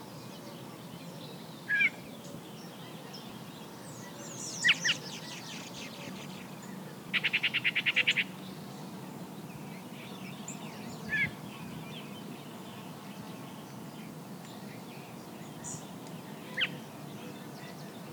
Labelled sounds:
Yellow-breasted Chat (Icteria virens)
- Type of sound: song